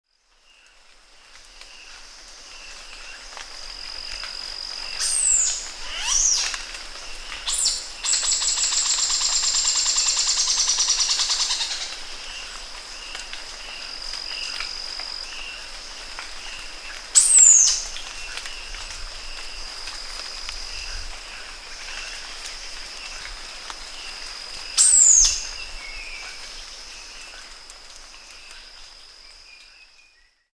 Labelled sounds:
Scale-feathered Malkoha (Dasylophus cumingi)
- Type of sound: call, song
- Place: Hamut, Baliuag, Sierra Madre Mountains, Luzon, Philippines
- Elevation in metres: 1200